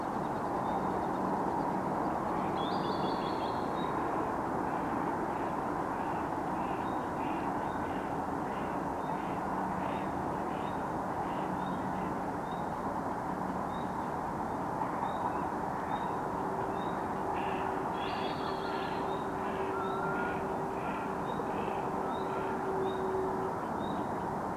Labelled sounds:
Green Sandpiper (Tringa ochropus)
- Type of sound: flight call, nocturnal flight call
- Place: Saclay, Essonne, Île-de-France, France
- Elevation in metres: 150
- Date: 2018-04-06 01:00